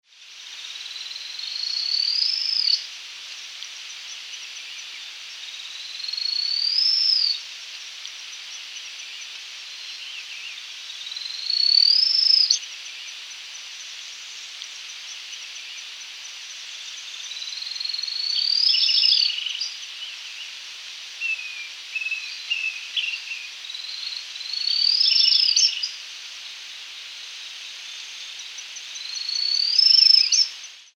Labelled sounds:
Plain Inezia (Inezia inornata)
- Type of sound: song
- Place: Estancia Los Picasos, Tres Marias, Formosa, Argentina
- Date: 2004-09-21